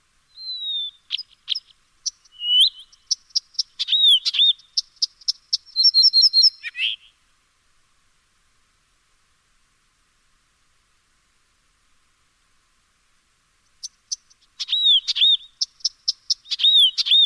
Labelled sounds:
Blyth's Reed Warbler (Acrocephalus dumetorum)
- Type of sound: song